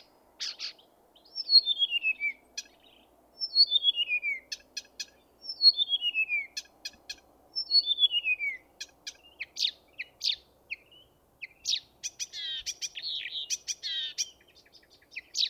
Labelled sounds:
Blyth's Reed Warbler (Acrocephalus dumetorum)
- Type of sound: song